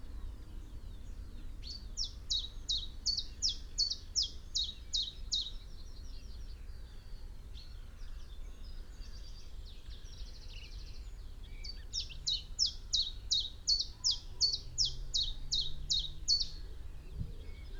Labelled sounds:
Carrion Crow (Corvus corone)